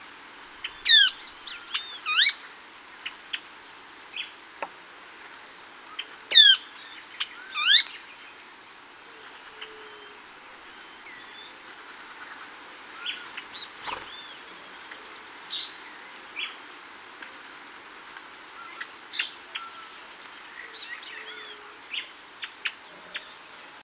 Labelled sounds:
White-lored Spinetail (Synallaxis albilora)
- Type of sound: song